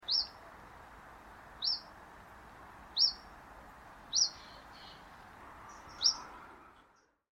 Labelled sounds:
Common Chiffchaff (Phylloscopus collybita)
- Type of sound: call
- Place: Miradouro do Vale do Cávado, Braga, Portugal
- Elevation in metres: 180
- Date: 2023-10-26 16:56